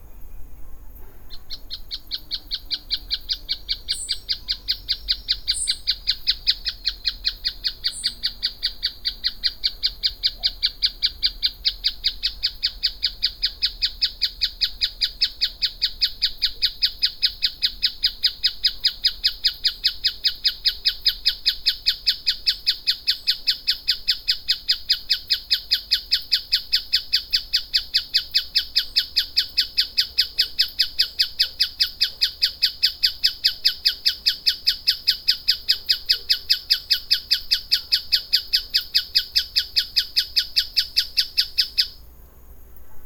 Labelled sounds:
Mouse-colored Tapaculo (Scytalopus speluncae)
- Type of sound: song
- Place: Monte Verde, Camanducaia, Minas Gerais, Brazil
- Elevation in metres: 1600
- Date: 2024-03-04 10:21